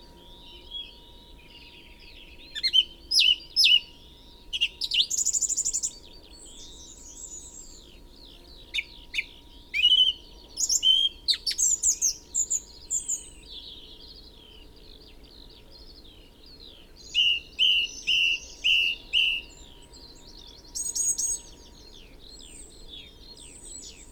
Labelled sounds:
Song Thrush (Turdus philomelos)
- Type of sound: song